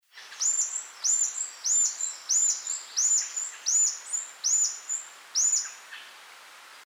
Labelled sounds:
Slaty-backed Chat-Tyrant (Ochthoeca cinnamomeiventris)
- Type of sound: song
- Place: Finca La Carbonera (canon del rio Toche), Tolima, Colombia
- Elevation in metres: 2800
- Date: 1998-06-12 07:58